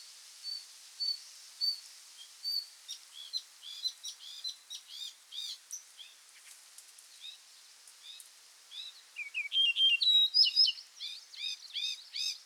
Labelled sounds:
Bluethroat (Luscinia svecica)
- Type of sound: song